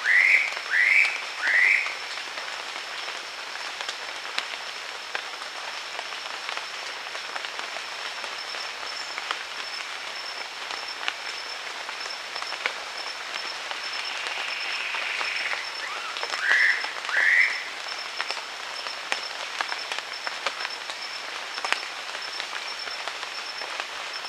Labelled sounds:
Cryptic Treehunter (Cichlocolaptes mazarbarnetti)